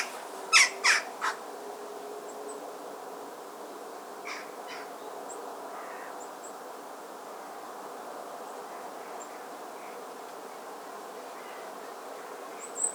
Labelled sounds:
Goldcrest (Regulus regulus)
- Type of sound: call